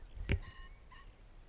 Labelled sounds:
Common Pheasant (Phasianus colchicus)
- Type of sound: call
- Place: Gmina Góra (near Radosław), górowski, Dolnośląskie, Poland
- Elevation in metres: 80
- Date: 2020-04-23 19:00